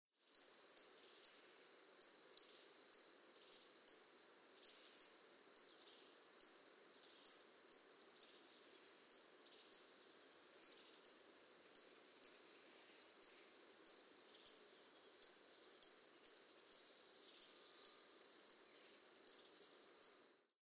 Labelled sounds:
Northern Cardinal (Cardinalis cardinalis)
- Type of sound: call
- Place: Chincoteague National Wildlife Refuge, Accomack County, Virginia, United States
- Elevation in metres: 0
- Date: 2017-10-23 11:00